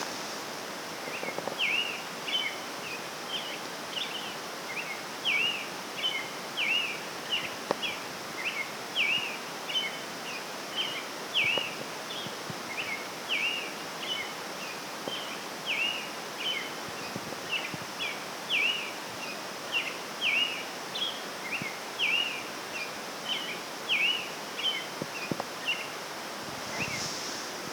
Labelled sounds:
American Robin (Turdus migratorius)
- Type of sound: song
- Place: Mill Creek Falls Campground, United States
- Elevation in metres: 1700
- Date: 2017-05-12 16:48